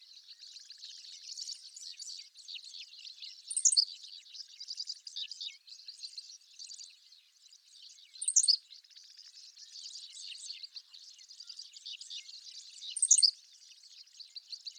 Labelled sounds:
Henslow's Sparrow (Centronyx henslowii)
- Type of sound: song